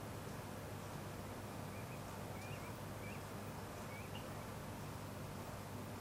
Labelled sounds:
Common Ringed Plover (Charadrius hiaticula)
- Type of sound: flight call, nocturnal flight call
- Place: Dalfsen, Dalfsen, Overijssel, Netherlands
- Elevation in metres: 0
- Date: 2020-08-19 02:44
- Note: NFC, nocmig recording. Some Plover or Sandpiper?